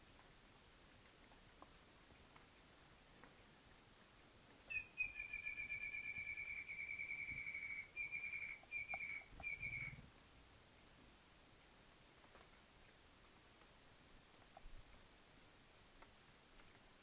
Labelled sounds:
Equatorial Antpitta (Grallaria saturata)
- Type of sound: song, long song
- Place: Reserva Yanacocha, Volcan Pichincha, Pichincha, Ecuador
- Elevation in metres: 3530
- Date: 2011-03-18 11:32
- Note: After playback. Distance to mic. 10m, seen down to 3m. Different individual from 19/03 recordings